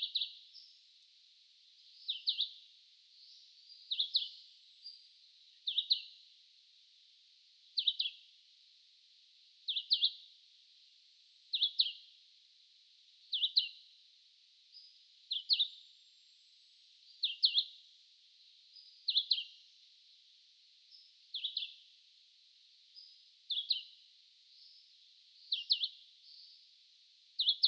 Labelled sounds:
Chivi Vireo (Vireo chivi)
- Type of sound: song